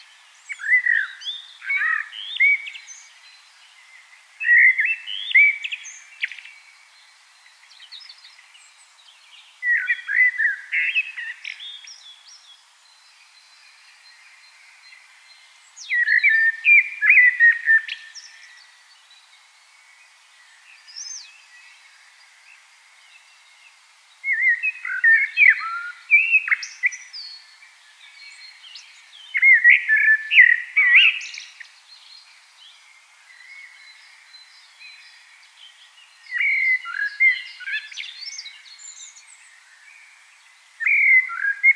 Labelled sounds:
Common Blackbird (Turdus merula)
- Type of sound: song